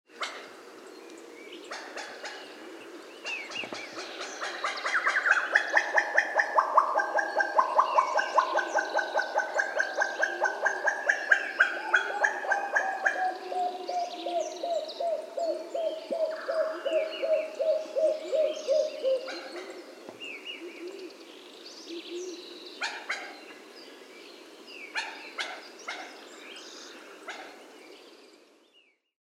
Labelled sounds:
Black-throated Huet-huet (Pteroptochos tarnii)